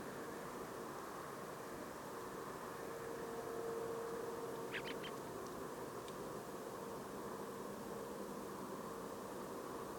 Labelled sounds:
Ring Ouzel (Turdus torquatus)
- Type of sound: flight call, nocturnal flight call
- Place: Chesterton, Cambridge, United Kingdom
- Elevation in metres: 10
- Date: 2020-04-21 01:33